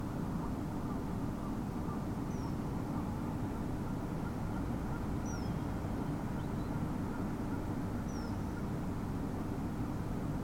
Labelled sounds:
Common Kingfisher (Alcedo atthis)
- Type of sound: nocturnal flight call
- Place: Marcel Paul (near Vaires-sur-Marne), Seine-et-Marne, Île-de-France, France
- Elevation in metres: 40
- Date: 2024-03-18 00:30